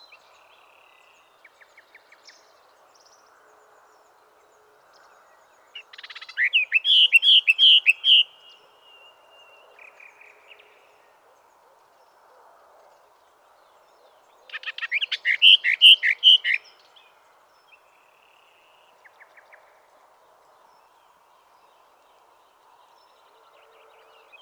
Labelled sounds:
Western Orphean Warbler (Curruca hortensis)
- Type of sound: song